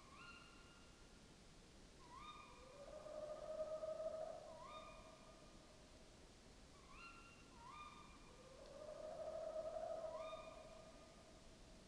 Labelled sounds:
Tawny Owl (Strix aluco)
- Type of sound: song